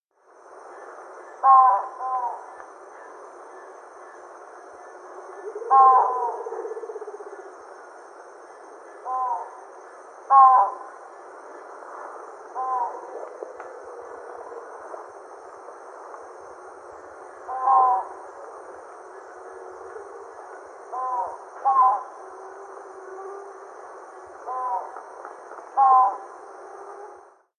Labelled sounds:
Broad-billed Motmot (Electron platyrhynchum)
- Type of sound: song